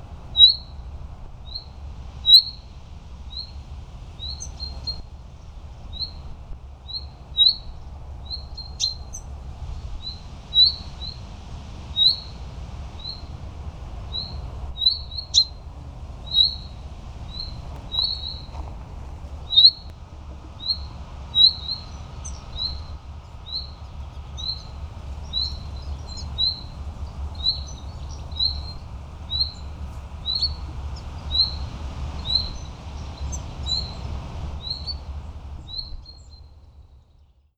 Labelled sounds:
Common Chaffinch (Fringilla coelebs)
- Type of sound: call